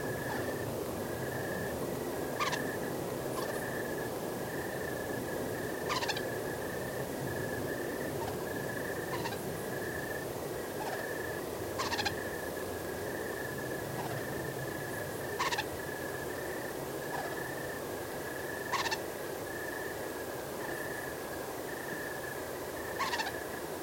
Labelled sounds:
Western Screech Owl (Megascops kennicottii)
- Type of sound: begging call